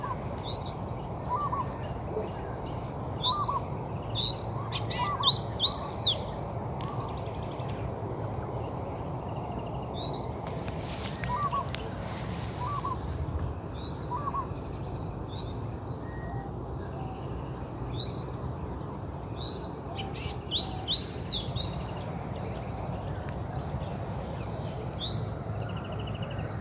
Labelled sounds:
Rufous-banded Honeyeater (Conopophila albogularis)
- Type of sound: call, song
- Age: adult
- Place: Charles Darwin University, Darwin Municipality, Northern Territory, Australia
- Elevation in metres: 10
- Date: 2021-04-30 07:27